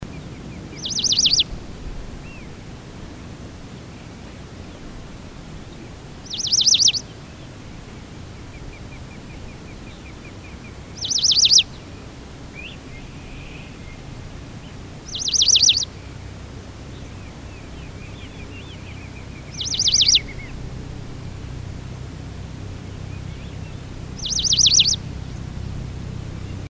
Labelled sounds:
Band-tailed Seedeater (Catamenia analis)
- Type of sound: song
- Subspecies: analis
- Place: Chuquisaca: Virquipampa Campamento, 14.2 km SE Padilla, Bolivia
- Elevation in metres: 2630
- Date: 2023-01-16 08:54